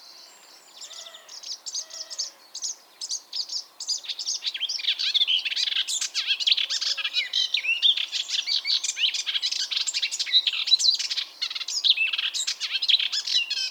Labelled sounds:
Melodious Warbler (Hippolais polyglotta)